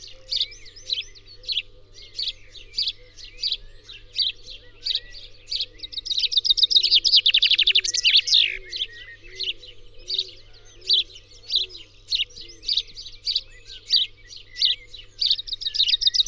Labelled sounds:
Common Chaffinch (Fringilla coelebs)
- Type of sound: song